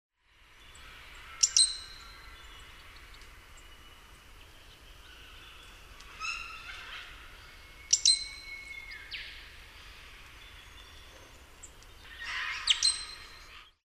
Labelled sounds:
Crescent Honeyeater (Phylidonyris pyrrhopterus)
- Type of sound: call
- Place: Dandenong Ranges National Park, Victoria, Australia
- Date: 2023-10-11 07:00